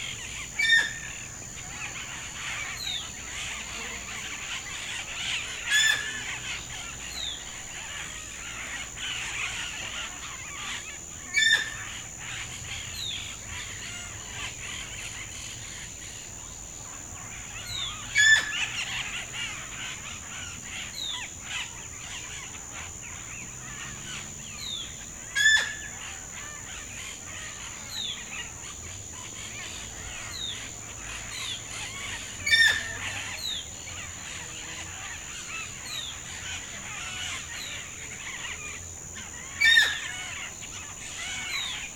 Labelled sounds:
Giant Wood Rail (Aramides ypecaha)
- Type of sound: begging call